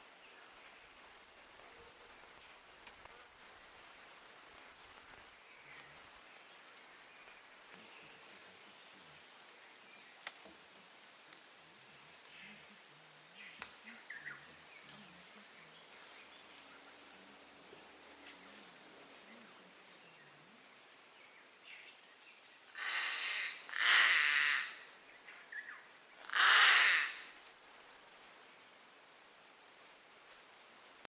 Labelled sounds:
Marquesan Imperial Pigeon (Ducula galeata)
- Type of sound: call